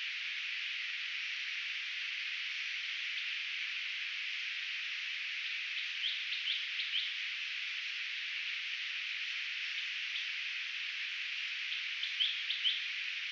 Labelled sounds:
Black-headed Apalis (Apalis melanocephala)
- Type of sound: call